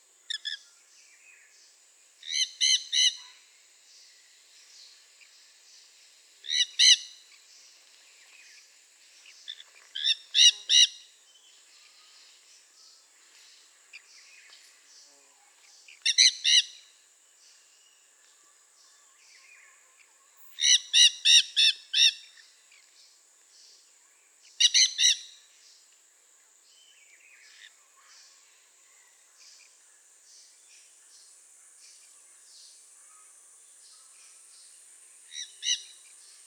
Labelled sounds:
Dusky-headed Parakeet (Aratinga weddellii)
- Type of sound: call
- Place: Área Protegida y Reserva Natural Aquicuana, near Riberalta, Bolivia
- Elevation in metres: 140
- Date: 2023-10-19 17:37